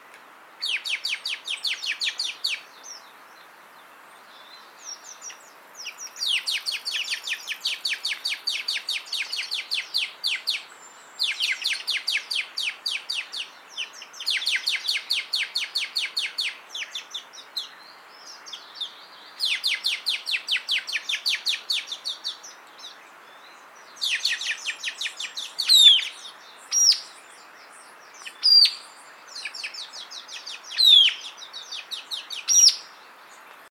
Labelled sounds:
White-capped Tanager (Sericossypha albocristata)
- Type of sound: call